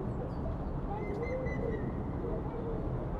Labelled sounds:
Grey-headed Woodpecker (Picus canus)
- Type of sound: call
- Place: L'vivs'ka city council (near L'viv), Lviv Oblast, Ukraine
- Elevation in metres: 340
- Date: 2024-03-20 16:00